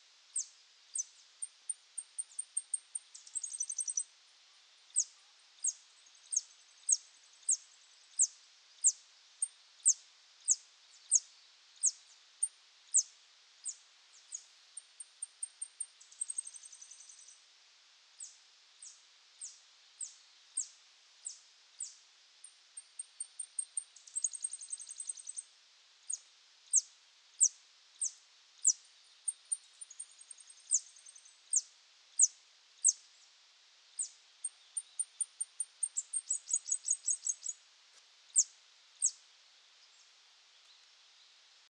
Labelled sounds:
Gansu Leaf Warbler (Phylloscopus kansuensis)
- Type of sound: song